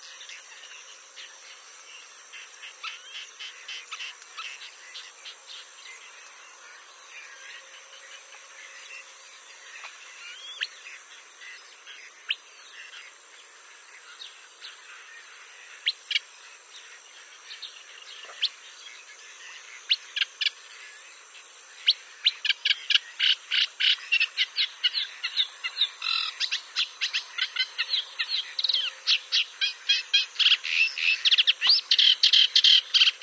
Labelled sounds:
African Reed Warbler (Acrocephalus baeticatus)
- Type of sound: song